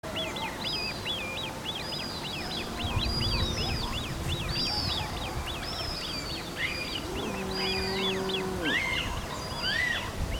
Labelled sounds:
Western Marsh Harrier (Circus aeruginosus)
- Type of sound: begging call
- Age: juvenile
- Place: Kozlovskiy rayon, Chuvashia, Russian Federation
- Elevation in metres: 50
- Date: 2015-07-19 05:30